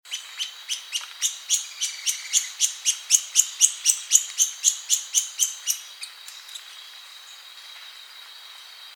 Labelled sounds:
Scaly-throated Foliage-gleaner (Anabacerthia variegaticeps)
- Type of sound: call
- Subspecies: temporalis
- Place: RNA Las Tangaras, Choco, Colombia
- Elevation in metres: 1700
- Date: 2013-03-24